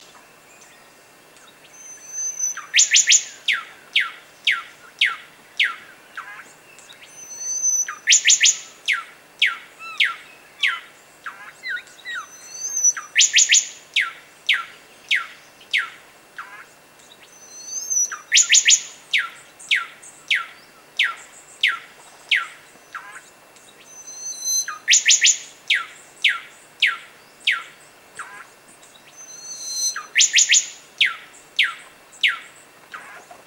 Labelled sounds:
Regent Whistler (Pachycephala schlegelii)
- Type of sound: song
- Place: near Kumul Lodge, Enga province, Papua New Guinea
- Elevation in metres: 2850
- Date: 2008-08-18 17:30